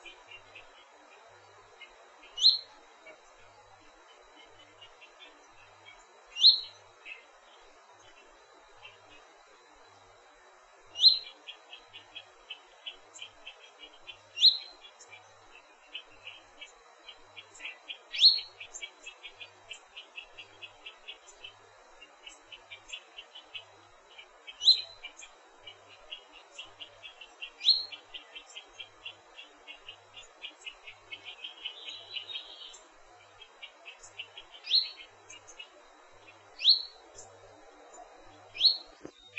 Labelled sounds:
Yellow-olive Flatbill (Tolmomyias sulphurescens)
- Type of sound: call, song
- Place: Parque Nacional Baritú, Orán Department, Salta Province, Argentina
- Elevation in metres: 650
- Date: 1998-07-19 10:30